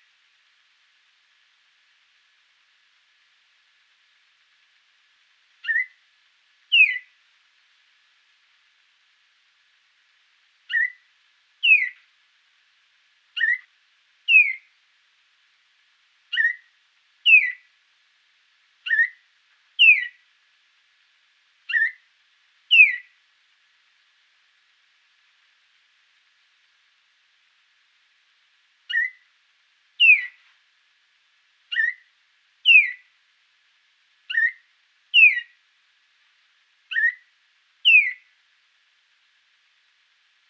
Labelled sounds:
Red-crested Cardinal (Paroaria coronata)
- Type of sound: song